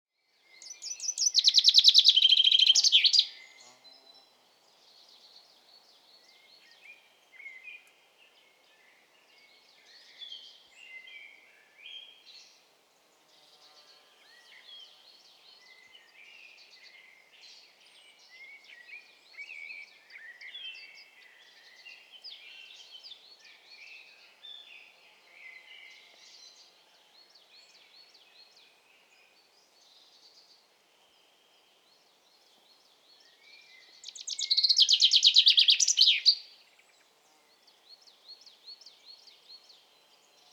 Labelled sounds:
Common Chaffinch (Fringilla coelebs)
- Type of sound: song
- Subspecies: coelebs
- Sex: male
- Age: adult
- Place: Nébias, Aude, Occitanie, France
- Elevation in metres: 950
- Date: 2023-04-09 12:30